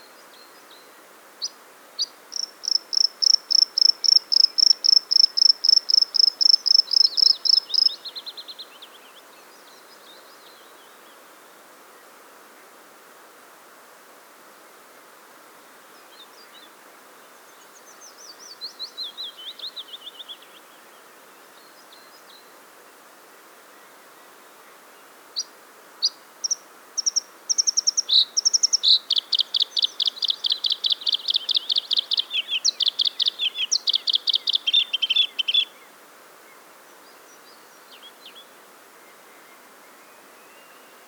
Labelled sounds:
Bluethroat (Luscinia svecica)
- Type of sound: song